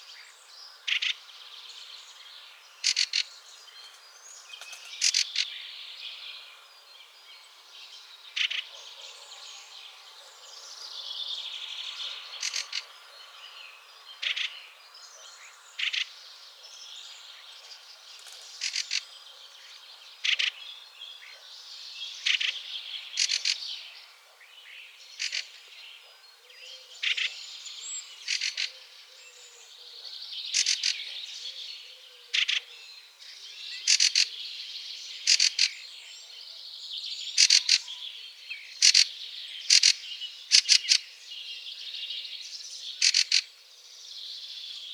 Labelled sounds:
Fieldfare (Turdus pilaris)